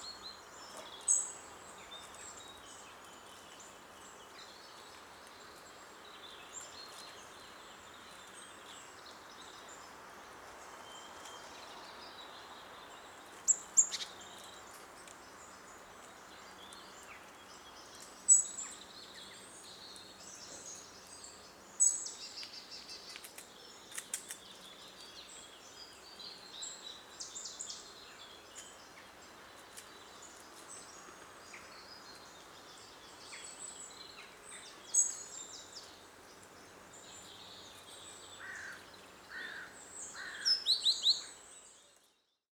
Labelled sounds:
Great Tit (Parus major)
- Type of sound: call